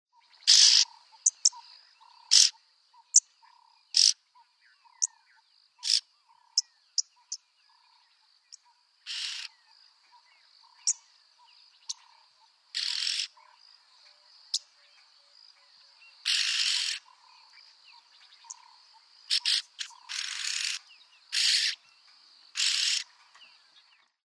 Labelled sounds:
Yellow-billed Oxpecker (Buphagus africanus)
- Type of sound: call
- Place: Pretoriuskop area, Kruger National Park, Mpumalanga, South Africa
- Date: 2013-02-13 16:00